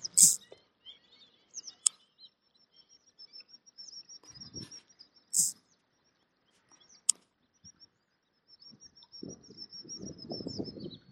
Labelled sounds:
River Tern (Sterna aurantia)
- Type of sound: call